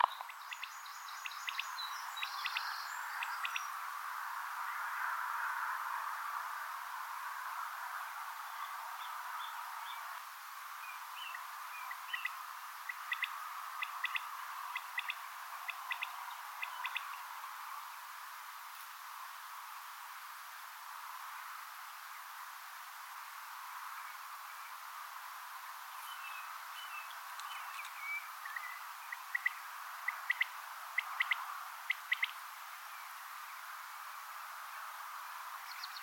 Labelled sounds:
Common Quail (Coturnix coturnix)
- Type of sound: song
- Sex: male
- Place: Shackleford, Surrey, England, United Kingdom
- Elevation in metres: 80
- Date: 2020-06-14 21:15